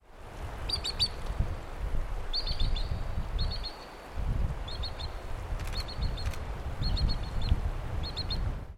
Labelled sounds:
Ibisbill (Ibidorhyncha struthersii)
- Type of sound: alarm call
- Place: Almaty, Karasay District, Almaty Province, Kazakhstan
- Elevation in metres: 2500
- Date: 2017-06-26 16:00
- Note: Bird giving alarm / agitation calls in flight on edge of delta at Big Almaty Lake